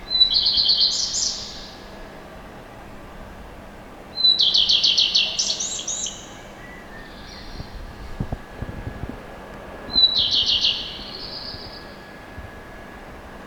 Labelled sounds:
Common Redstart (Phoenicurus phoenicurus)
- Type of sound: song